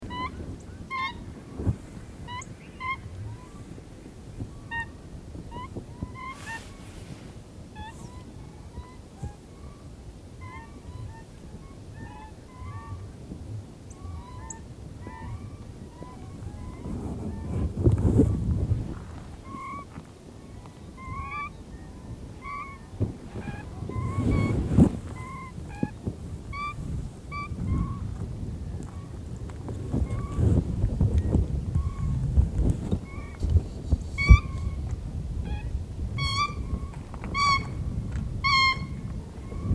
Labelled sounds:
Siberian Crane (Leucogeranus leucogeranus)
- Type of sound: flight call
- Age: adult
- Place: Ji Island, Nanji wetlands reserve, Jiangxi, China
- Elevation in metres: 10
- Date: 2023-01-25 09:00